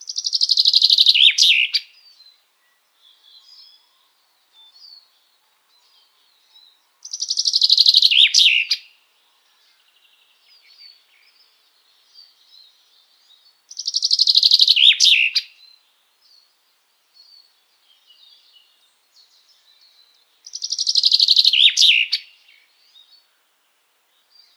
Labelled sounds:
Common Chaffinch (Fringilla coelebs)
- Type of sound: song